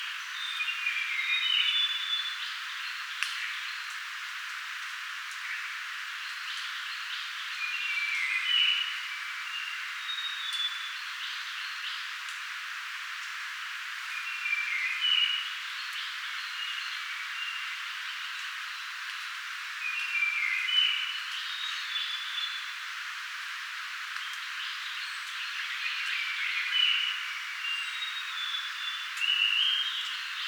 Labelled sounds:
Dapple-throat (Arcanator orostruthus)
- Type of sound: song
- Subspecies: sanjei
- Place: Vikongwa camp and general area, Ndundulu, Udzungwa Mts, Tanzania
- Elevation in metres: 1385
- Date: 2018-11-02 06:27
- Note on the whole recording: Volume increase and high pass filter applied using Audacity. Two of the most rare species in Africa - both are some of the first singing in the morning. The synnertonia's song on simple a - "dy-dy-dy." Focus here is the Arcanator with a more complex and variable song (and call notes)